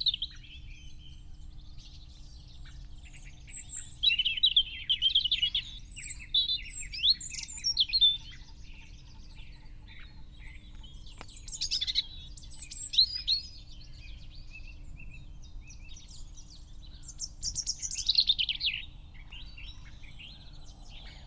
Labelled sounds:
European Robin (Erithacus rubecula)
- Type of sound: song